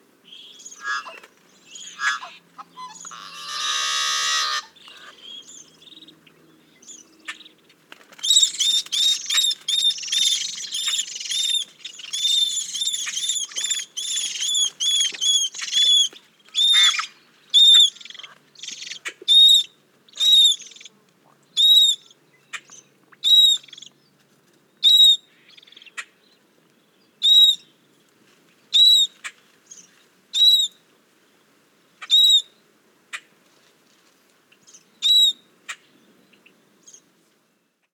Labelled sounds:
Yellow-headed Blackbird (Xanthocephalus xanthocephalus)